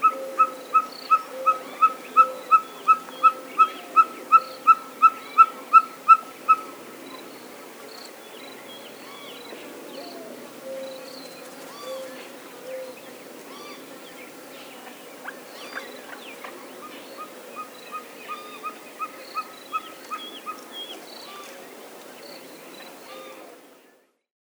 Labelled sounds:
Ferruginous Pygmy Owl (Glaucidium brasilianum)
- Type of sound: song